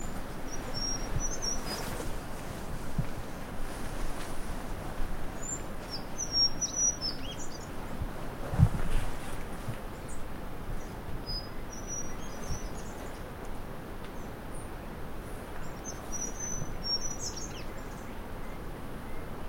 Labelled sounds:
Bluish Flowerpiercer (Diglossa caerulescens)
- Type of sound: song
- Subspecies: media
- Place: Reserva Tapichalaca, Sendero Jocotoco (stakeout), Zamora Chinchipe, Ecuador
- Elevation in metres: 2600
- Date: 2020-02-05 10:13